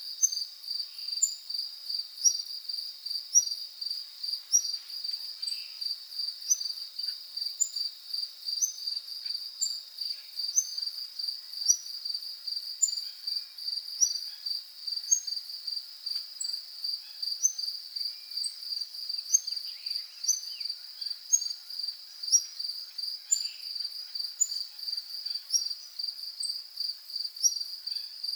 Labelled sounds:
Blue-throated Mountaingem (Lampornis clemenciae)
- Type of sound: song